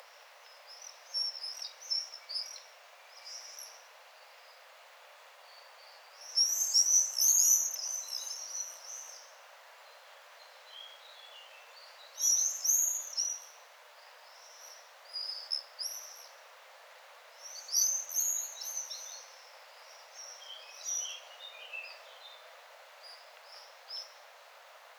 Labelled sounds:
Common Swift (Apus apus)
- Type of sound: flight call
- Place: Berlin, Berlin, Germany
- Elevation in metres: 40
- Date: 2017-07-19 12:00